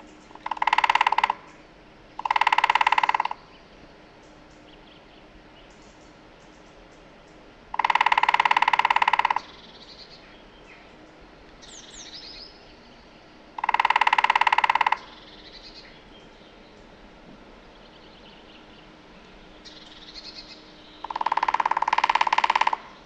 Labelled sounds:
Lesser Spotted Woodpecker (Dryobates minor)
- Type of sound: drumming